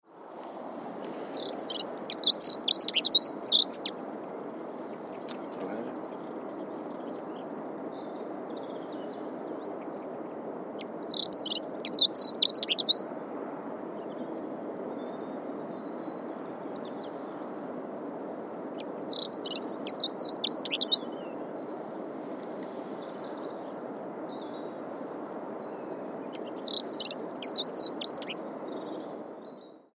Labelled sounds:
Dunnock (Prunella modularis)
- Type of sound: song
- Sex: male
- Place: Miradoiro Pedra da rá, Ribeira, Galicia, Spain
- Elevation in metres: 150
- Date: 2022-03-04 14:00